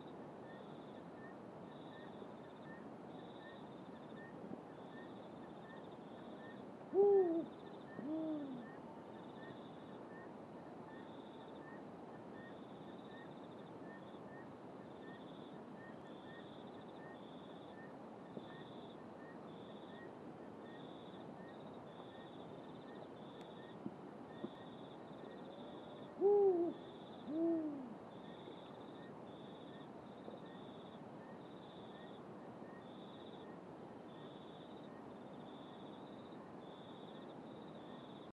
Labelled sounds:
Spotted Eagle-Owl (Bubo africanus)
- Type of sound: song